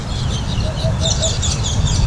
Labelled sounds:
Eurasian Hoopoe (Upupa epops)
- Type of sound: call
- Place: Adyar Estuary, India
- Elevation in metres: 0
- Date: 2018-10-27 06:50